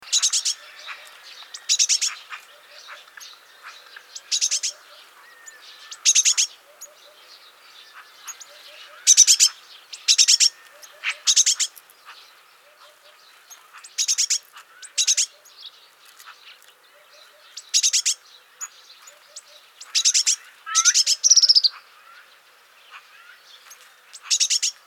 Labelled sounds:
Azure Tit (Cyanistes cyanus)
- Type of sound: call
- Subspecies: yenisseensis
- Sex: male
- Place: nr Mongolica Hotel, Songino Khairkhan, Ulaanbaatar, Mongolia
- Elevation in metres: 1200
- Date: 2017-05-24 06:14